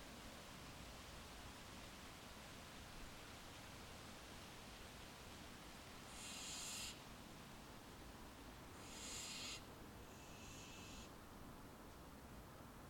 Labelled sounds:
Western Barn Owl (Tyto alba)
- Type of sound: begging call